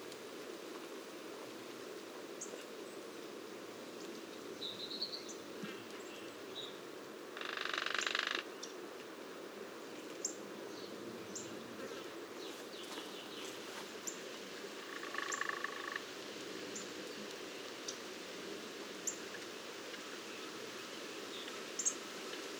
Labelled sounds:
Ladder-backed Woodpecker (Dryobates scalaris)
- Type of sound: drumming